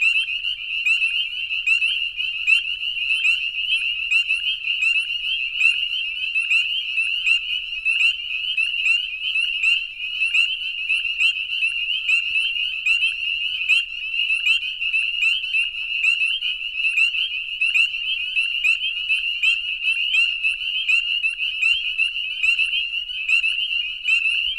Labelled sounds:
Spring Peeper (Pseudacris crucifer)
- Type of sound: advertisement call